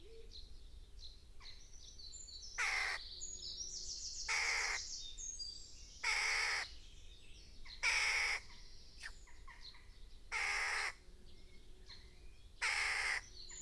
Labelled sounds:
Western Jackdaw (Coloeus monedula)
- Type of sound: call
- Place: Ryedale District (near West Heslerton), North Yorkshire, England, United Kingdom
- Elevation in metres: 160
- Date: 2015-06-10 07:14